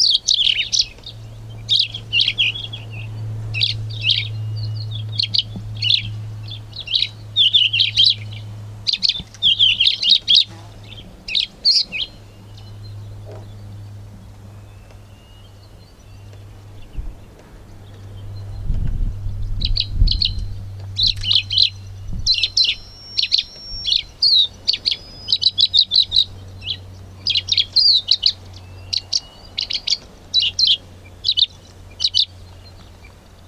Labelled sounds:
Melodious Lark (Mirafra cheniana)